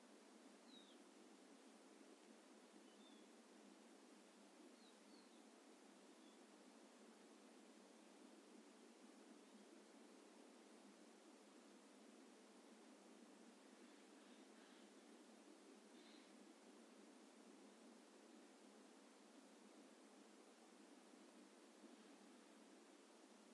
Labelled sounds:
Eurasian Siskin (Spinus spinus)
- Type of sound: call
- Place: Bobingen / Schwettinger -in Bayern, Germany
- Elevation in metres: 516
- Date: 2020-11-22